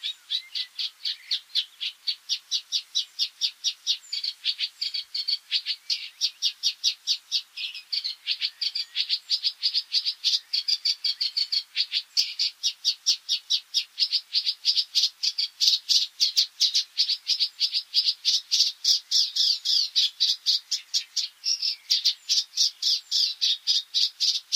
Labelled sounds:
Eurasian Reed Warbler (Acrocephalus scirpaceus)
- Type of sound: song